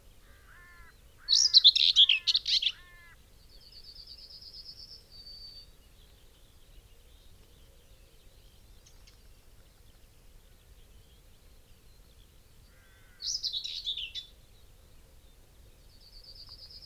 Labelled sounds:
Common Whitethroat (Curruca communis)